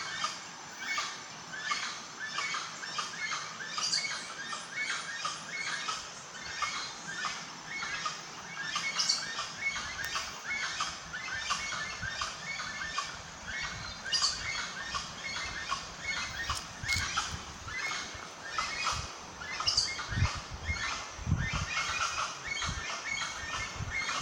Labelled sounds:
Grey-headed Chachalaca (Ortalis cinereiceps)
- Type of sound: alarm call